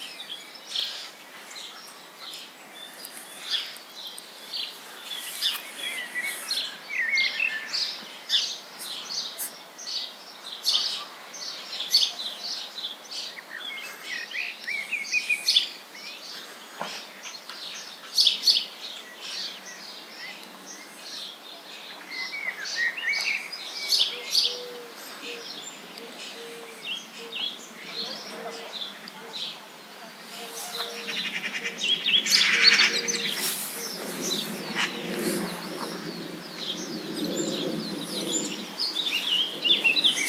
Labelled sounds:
Eurasian Magpie (Pica pica)
- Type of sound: call